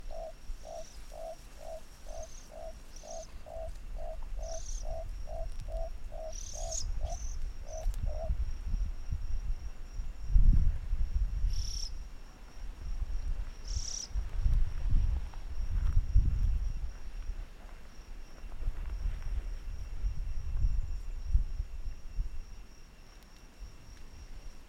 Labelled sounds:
Australian Boobook (Ninox boobook)
- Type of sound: song
- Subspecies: ocellata
- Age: juvenile
- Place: Sabu Barat, Kabupaten Sabu Raijua, Nusa Tenggara Timur, Indonesia
- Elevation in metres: 80
- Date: 2009-08-04 22:00
- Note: The adult bird was photographed. The high pitched hishing calls are from a juvenile, perched nearby